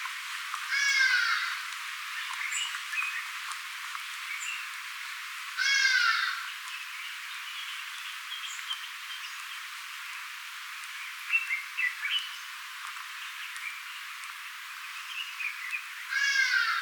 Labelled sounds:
Hadada Ibis (Bostrychia hagedash)
- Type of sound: call
- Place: Arusha, Arusha, Arusha Region, Tanzania
- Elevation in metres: 1500
- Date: 2018-06-09 07:30